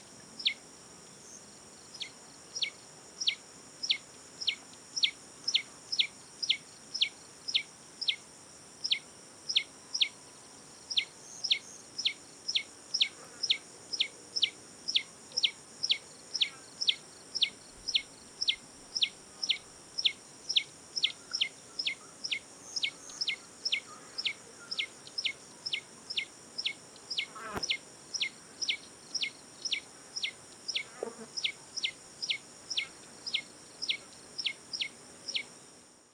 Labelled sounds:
Common Tailorbird (Orthotomus sutorius)
- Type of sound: song